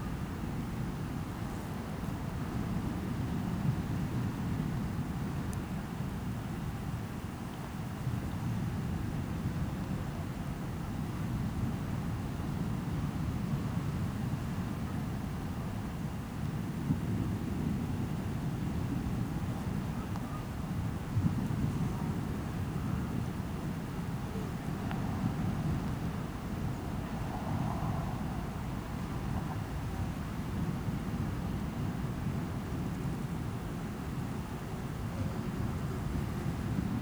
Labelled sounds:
Italian Dune Grasshopper (Omocestus uvarovi)
- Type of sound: calling song